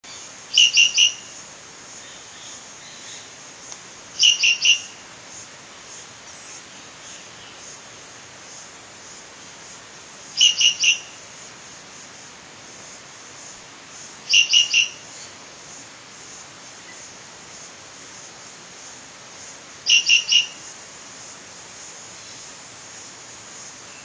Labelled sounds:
Green Jay (Cyanocorax luxuosus)
- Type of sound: call
- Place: Puerto Vallarta, Jalisco, Mexico
- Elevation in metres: 0